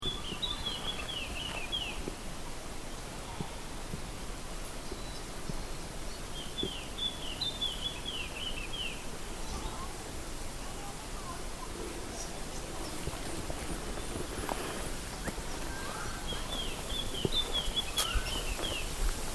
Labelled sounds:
Flame-breasted Sunbird (Cinnyris solaris)
- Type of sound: song
- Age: adult
- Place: Rahong Utara, Manggarai, Nusa Tenggara Timur, Indonesia
- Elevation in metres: 550
- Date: 2002-07-24 15:00
- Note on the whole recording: The location was a hillside next to the Liang Bua "Hobbit" Cave site; background includes wind in bamboos, man whistling. Recorded with Sony Minidisc recorder MZ-R700. Audio transferred to computer via an iMic and recorded in aiff format; normalized; later reprocessed to mp3